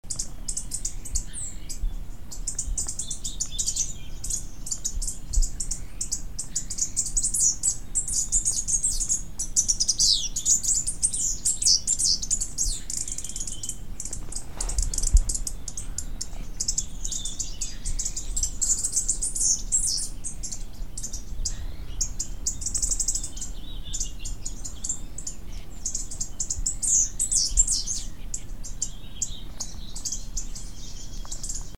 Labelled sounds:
Three-banded Warbler (Basileuterus trifasciatus)
- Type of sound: call
- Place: Quebrada Shambo, Zona Reservada Laquipampa, Ferrenafe, Lambayeque, Peru
- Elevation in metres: 1800
- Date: 2006-02-18 14:21
- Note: Excited calls: after pishing